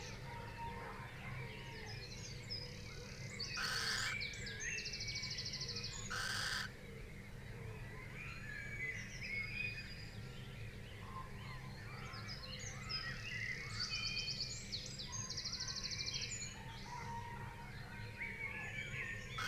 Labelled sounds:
Little Owl (Athene noctua)
- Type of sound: call